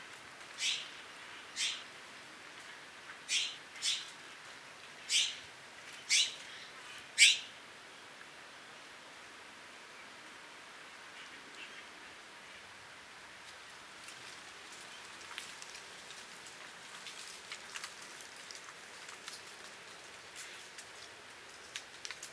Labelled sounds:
Mexican Jay (Aphelocoma wollweberi)
- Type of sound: call